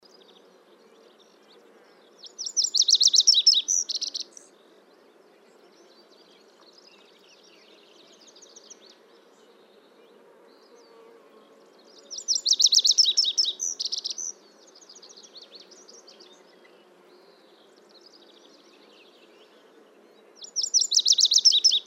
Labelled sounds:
Lazuli Bunting (Passerina amoena)
- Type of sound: song
- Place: Widow Valley Rd, Modoc County, California, United States
- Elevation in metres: 1400
- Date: 2018-06-18 11:38
- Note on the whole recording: Like its close relative, Indigo Bunting, this species commonly sings right through the heat of midday, like this bird